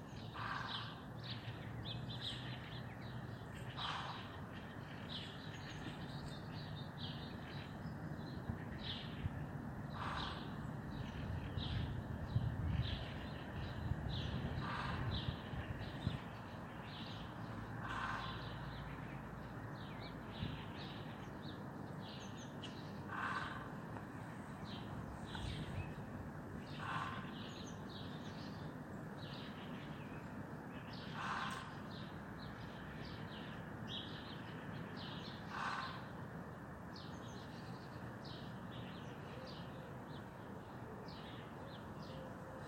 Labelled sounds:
Great Spotted Woodpecker (Dendrocopos major)
- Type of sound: drumming